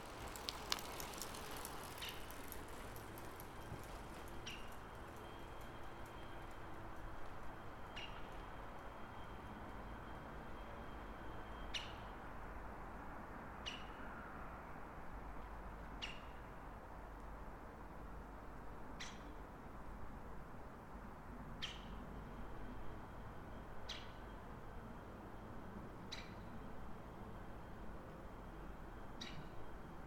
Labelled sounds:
Syrian Woodpecker (Dendrocopos syriacus)
- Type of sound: call